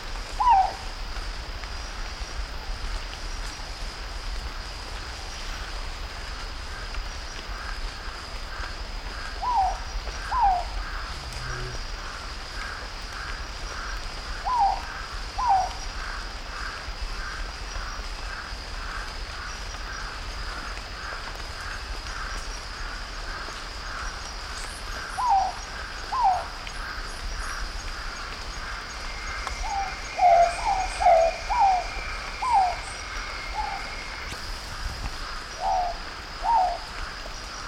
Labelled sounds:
Papuan Boobook (Ninox theomacha)
- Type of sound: song